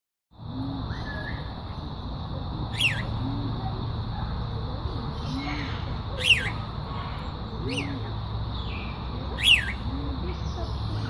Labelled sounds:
Sulawesi Ground Dove (Gallicolumba tristigmata)
- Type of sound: call, song
- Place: Birdworld, Farnham, Surrey, United Kingdom
- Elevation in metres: 110
- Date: 2016-10-23 03:00
- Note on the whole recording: This is a captive individual recorded at Birdworld. Due to the cryptic nature of this species it has been difficult to pinpoint an individual calling in the wild, I thought it would be beneficial to upload this track for future reference to aid with identification in the field. The playback used was my voice imitating a generic pigeon sound, which induced this individual to start vocalising. There are captive Starlings calling in the background